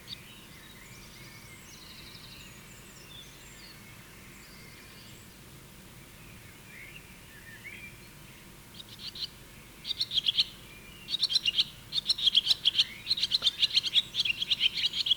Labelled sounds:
Barn Swallow (Hirundo rustica)
- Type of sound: song